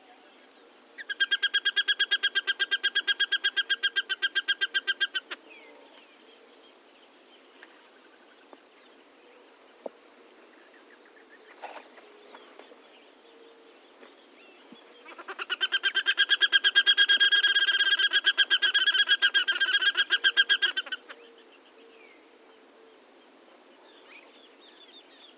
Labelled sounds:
Aplomado Falcon (Falco femoralis)
- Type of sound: alarm call